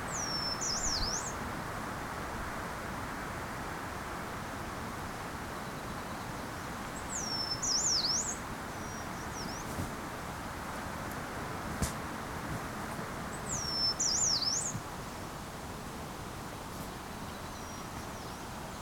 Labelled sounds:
Yellow-browed Warbler (Phylloscopus inornatus)
- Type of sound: song